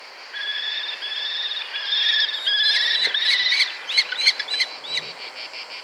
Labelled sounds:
Common Kestrel (Falco tinnunculus)
- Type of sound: call, call from a perch
- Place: Valleraugue, Gard, Occitanie, France
- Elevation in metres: 1100
- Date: 2017-07-15 17:00